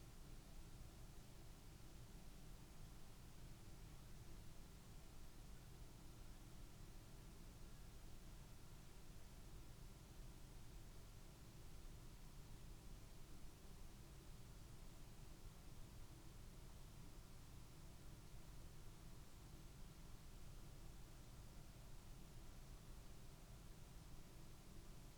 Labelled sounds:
Tawny Owl (Strix aluco)